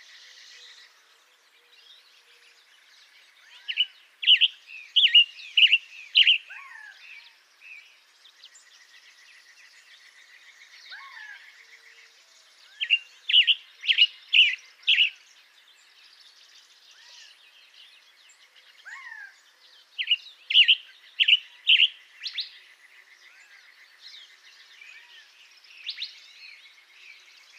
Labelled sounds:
Western Tanager (Piranga ludoviciana)
- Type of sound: song